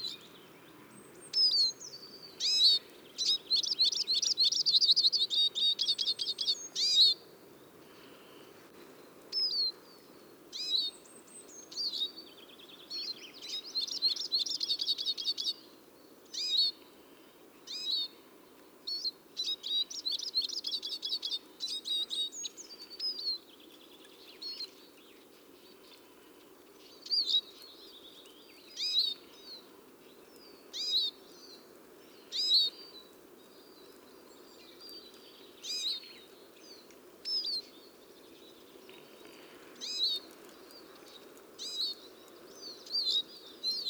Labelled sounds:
Eurasian Siskin (Spinus spinus)